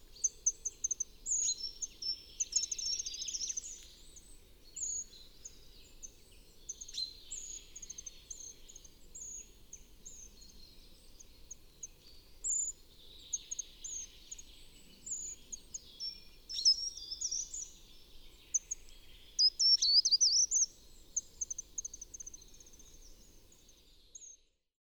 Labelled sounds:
Short-toed Treecreeper (Certhia brachydactyla)